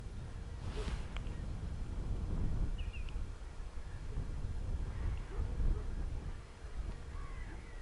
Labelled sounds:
Common Greenshank (Tringa nebularia)
- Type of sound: alarm call, flight call
- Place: Gmina Kęty (near Malec), Powiat oświęcimski, Małopolskie, Poland
- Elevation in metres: 260
- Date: 2022-04-16 18:45
- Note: Habitat: fish ponds